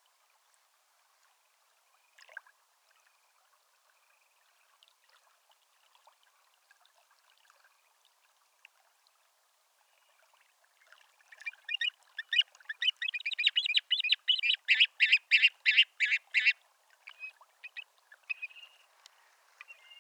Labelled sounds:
Western Grebe (Aechmophorus occidentalis)